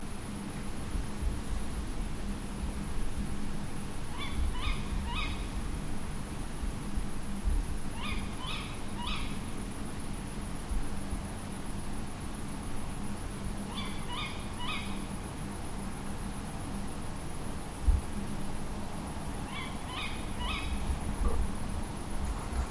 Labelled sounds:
Tawny Owl (Strix aluco)
- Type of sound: call
- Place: Beek-Ubbergen, Ubbergen, Gelderland, Netherlands
- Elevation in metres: 50
- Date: 2019-09-03 23:05